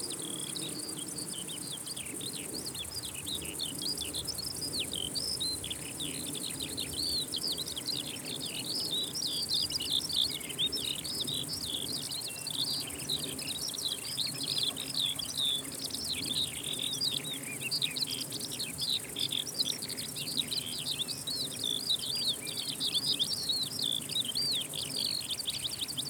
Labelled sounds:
Eurasian Skylark (Alauda arvensis)
- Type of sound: song